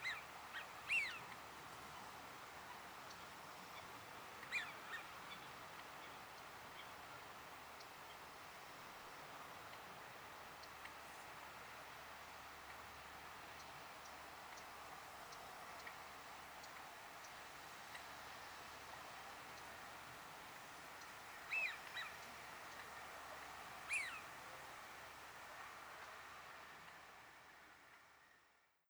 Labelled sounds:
Eurasian Wigeon (Mareca penelope)
- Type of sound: call